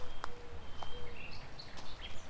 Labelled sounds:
Common Nightingale (Luscinia megarhynchos)
- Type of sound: song
- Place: Baix Camp (near Cambrils), Tarragona, Catalunya, Spain
- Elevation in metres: 0
- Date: 2020-06-07 10:30